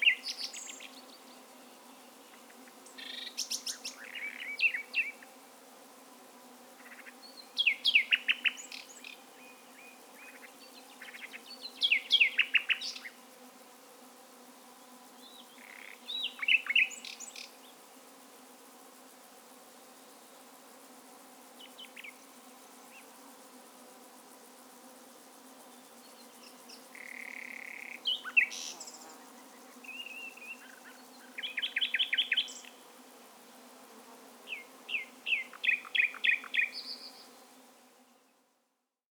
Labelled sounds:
Common Nightingale (Luscinia megarhynchos)
- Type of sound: song